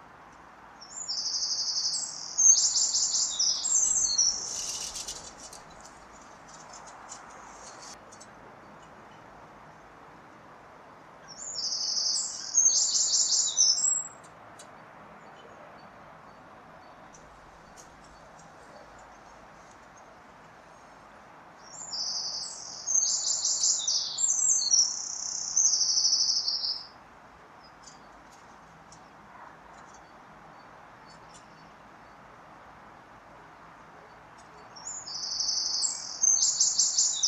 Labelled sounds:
Eurasian Wren (Troglodytes troglodytes)